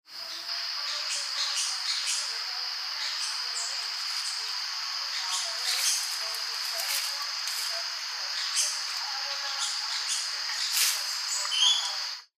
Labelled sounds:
Crested Ant Tanager (Habia cristata)
- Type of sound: song
- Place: Reserva Natural Bellavista, Ambala, Ibagué, Tolima, Colombia
- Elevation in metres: 1700
- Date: 2018-05-05 12:25